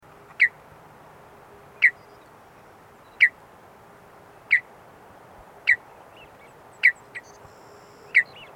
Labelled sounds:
Western Meadowlark (Sturnella neglecta)
- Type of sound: alarm call
- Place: Revelstoke, Columbia-Shuswap, British Columbia, Canada
- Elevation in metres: 440
- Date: 2016-06-22 07:30